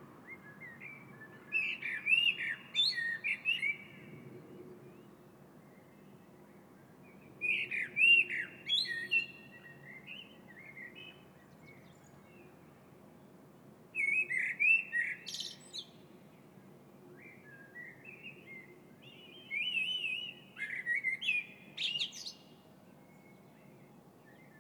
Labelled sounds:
Common Blackbird (Turdus merula)